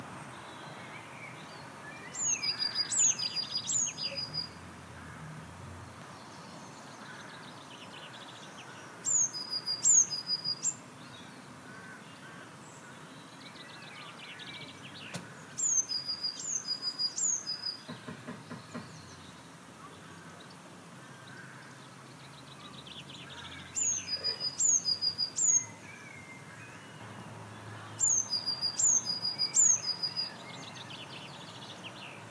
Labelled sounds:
Eurasian Blue Tit (Cyanistes caeruleus)
- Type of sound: song
- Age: adult
- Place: Home, Highland Council, Scotland, United Kingdom
- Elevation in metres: 70
- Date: 2020-04-25 18:30